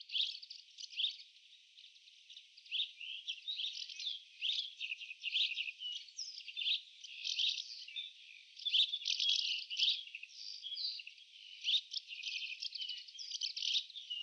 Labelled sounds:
Red-rumped Swallow (Cecropis daurica)
- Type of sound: flight call
- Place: Ölands södra udde, Mörbylånga Municipality, Kalmar län, Sweden
- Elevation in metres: 0
- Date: 2022-06-07 21:00